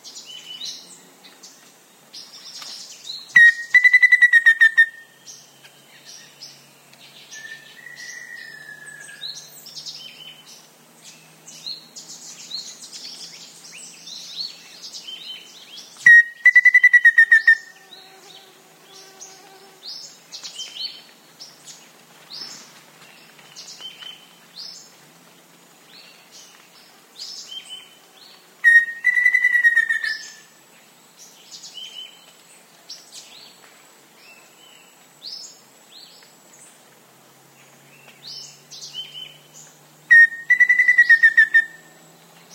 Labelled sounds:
Black-faced Antthrush (Formicarius analis)
- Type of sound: song